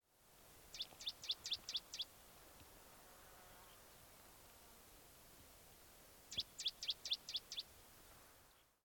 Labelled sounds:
Great Tit (Parus major)
- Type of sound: call, mimicry/imitation
- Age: adult
- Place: El Castell (Roques de Benet) (near Horta de Sant Joan), Tarragona, Catalonia, Spain
- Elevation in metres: 950
- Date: 2022-01-04 12:30
- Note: Mimicry of Eurasian Nuthatch (Sitta europaea)